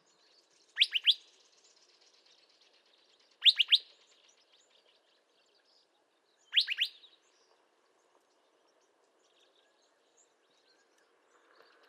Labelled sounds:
Curve-billed Thrasher (Toxostoma curvirostre)
- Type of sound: call